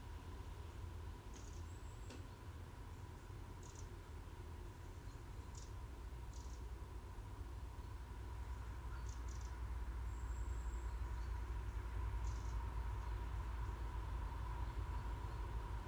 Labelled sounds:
Eurasian Wren (Troglodytes troglodytes)
- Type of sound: alarm call, call
- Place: Edsgatan, Karlstad, Värmlands län, Sweden
- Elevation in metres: 60
- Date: 2020-10-05 06:00